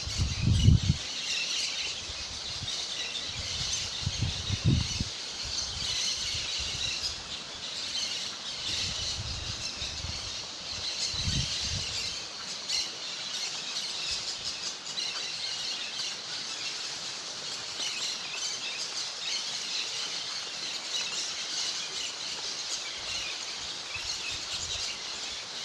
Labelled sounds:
Orange-chinned Parakeet (Brotogeris jugularis)
- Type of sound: song